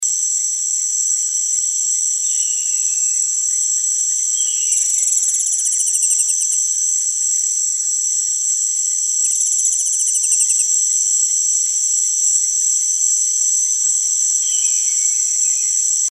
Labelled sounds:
Green-tailed Goldenthroat (Polytmus theresiae)
- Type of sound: song
- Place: Jeberos, ca 3 km SE, Loreto dept., Peru
- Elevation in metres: 165
- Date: 2001-06-05 17:40
- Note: Natural song from an individual perched in shrubs about 1-1.5m up in grassy field